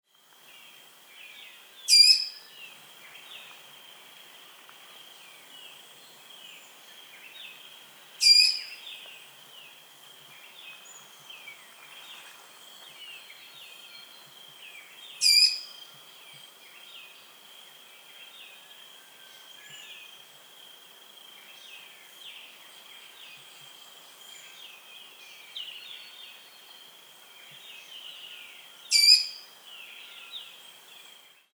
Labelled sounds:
Brown-banded Antpitta (Grallaria milleri)
- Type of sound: call
- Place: Reserva Rio Blanco, Aguas de Manizales, Manizales, Colombia
- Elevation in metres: 2200
- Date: 2017-02-04 06:02